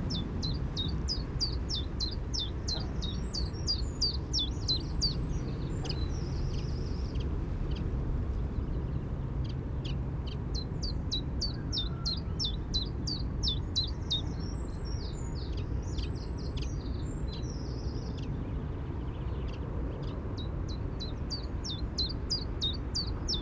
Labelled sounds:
Common Chiffchaff (Phylloscopus collybita)
- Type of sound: song